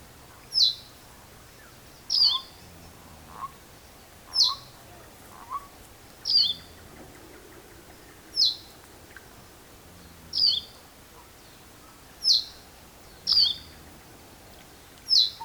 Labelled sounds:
Common Reed Bunting (Emberiza schoeniclus)